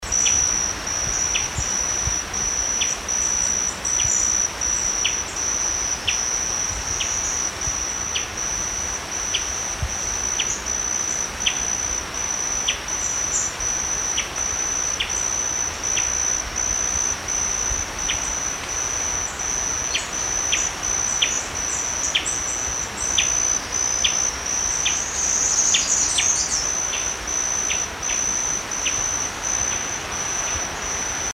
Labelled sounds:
Chestnut-bellied Thrush (Turdus fulviventris)